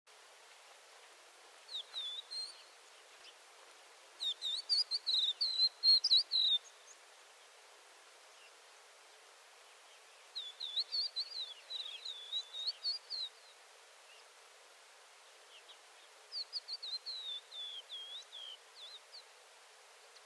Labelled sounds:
Crested Lark (Galerida cristata)
- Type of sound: flight call
- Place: dehesa de abajo, puebla del río, sevilla, andalucía, Spain
- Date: 2015-11-06